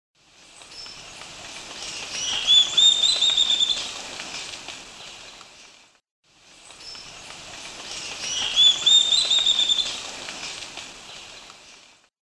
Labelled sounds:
Barred Becard (Pachyramphus versicolor)
- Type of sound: song
- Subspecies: versicolor
- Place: Pichincha: 1-4 km SSW of Tandayapa, Ecuador
- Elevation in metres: 1900